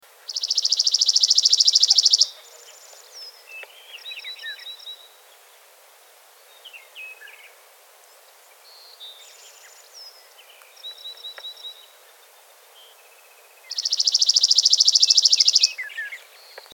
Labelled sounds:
Chipping Sparrow (Spizella passerina)
- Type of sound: song
- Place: Hovenweep Canyon, Montezuma County, Colorado, United States
- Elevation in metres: 2000
- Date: 2007-04-14 07:42